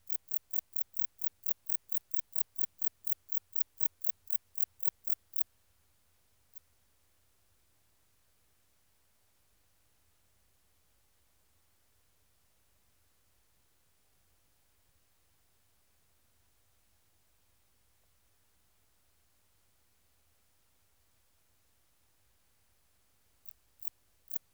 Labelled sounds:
Bog Bush-cricket (Metrioptera brachyptera)
- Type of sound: calling song
- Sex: male
- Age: adult
- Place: Pampelse zand, Netherlands
- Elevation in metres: 38
- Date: 1993-07-20
- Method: studio recording
- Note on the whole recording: mic-att, h.pass, 1m, na opwarmen onder lamp, 15cm, 26°C, setting:3,5